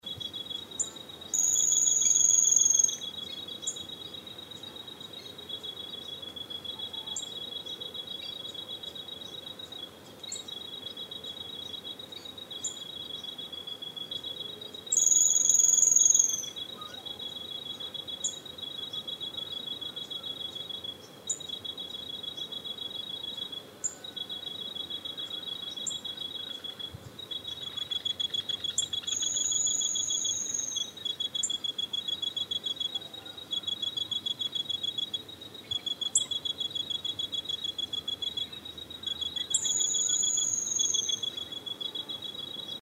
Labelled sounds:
White-wedged Piculet (Picumnus albosquamatus)
- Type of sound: call
- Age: adult
- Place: Córrego Bebedouro, Patrocínio, Minas Gerais state, Brazil
- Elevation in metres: 1000
- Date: 2021-06-02 07:00